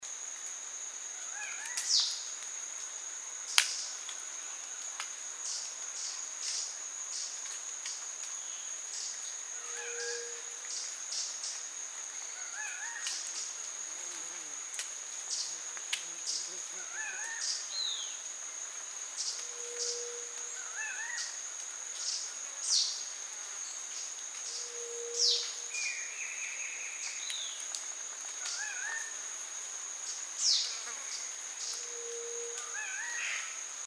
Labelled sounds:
Unicolored Thrush (Turdus haplochrous)
- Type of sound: call
- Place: La Habana, El Cutal, Beni dept., Bolivia
- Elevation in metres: 150
- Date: 2013-09-06 10:30
- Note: Distant mewing calls in response to playback (more like in my previous recordings) from one of two unseen birds (1-7m up, same as in XC148951) in understory of gallery forest